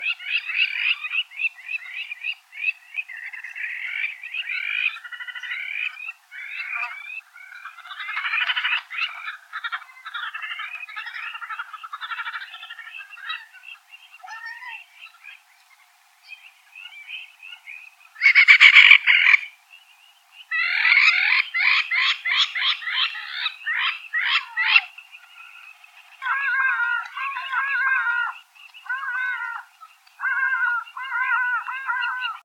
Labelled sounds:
Crowned Lapwing (Vanellus coronatus)
- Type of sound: Cildren calling to each other., alarm call, call
- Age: adult
- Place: City of Matlosana (near Klerksdorp), Southern DC, North West, South Africa
- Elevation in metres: 1400
- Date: 2021-04-05 17:00
- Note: This is a noisy clip recorded from a farm yard. From 0 to 3 seconds the Crowned Lapwings call. Then from 5 to 14 seconds they are joined by a flock of Green Wood Hoopoe. Then again at 18.5 seconds the Crowned Lapwings give their warning call when disturbed, followed by loud calls of Hadadas at 26 seconds